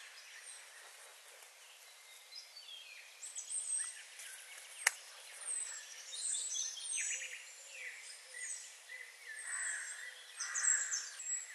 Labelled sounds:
Greater Spotted Eagle (Clanga clanga)
- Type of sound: call